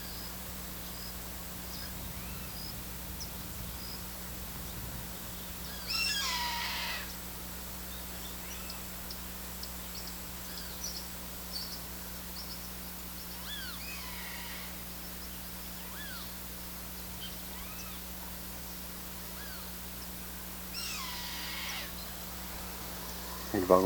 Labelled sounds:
Yellow-headed Caracara (Milvago chimachima)
- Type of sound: song